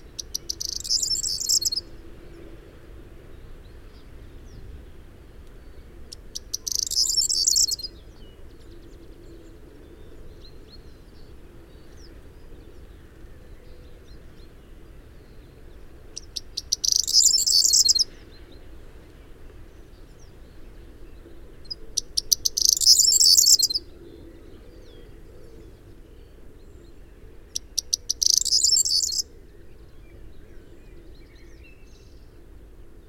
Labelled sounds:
Corn Bunting (Emberiza calandra)
- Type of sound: song